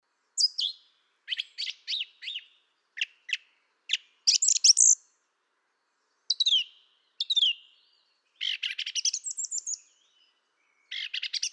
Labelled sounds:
Song Thrush (Turdus philomelos)
- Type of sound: song
- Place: Blaimont, Namur, Belgium
- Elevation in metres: 170
- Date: 2021-02-17